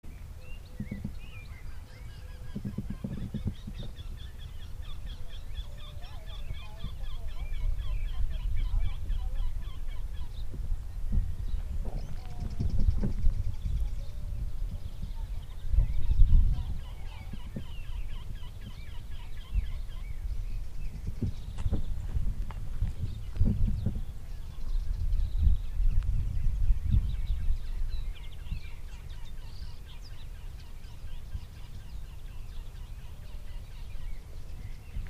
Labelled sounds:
Eurasian Wryneck (Jynx torquilla)
- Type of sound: song
- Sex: male
- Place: lora del río, sevilla, andalucía, Spain
- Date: 2014-03-15
- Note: Soft song of male. Mediterranean mixed forest with Pinus Pinea, Olea Europaea and Quercus Spp, with much bush of Mirtus Comunis, Cistus Spp and another species. Canto suave de un macho al principio de la estación de cría. Bosque mediterráneo de pinos, olivos y encinas con abundante matorral de mirto, jara y otras especies